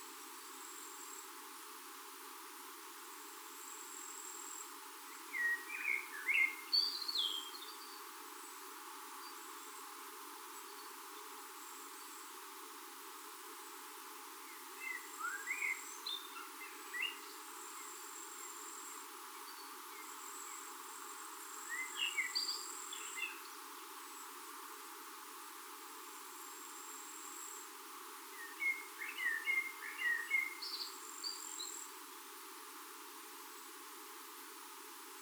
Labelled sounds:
Common Blackbird (Turdus merula)
- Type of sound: song